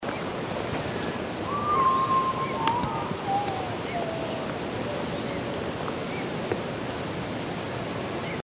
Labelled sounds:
Common Potoo (Nyctibius griseus)
- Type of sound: song
- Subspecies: panamensis
- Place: Carchi: Loma Laurel, Ecuador
- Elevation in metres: 2350
- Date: 1997-08-11 18:45